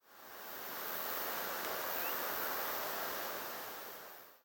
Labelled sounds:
Spotted Redshank (Tringa erythropus)
- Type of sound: nocturnal flight call
- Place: Tarnos, Landes, Nouvelle-Aquitaine, France
- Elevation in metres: 40
- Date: 2020-09-07 22:03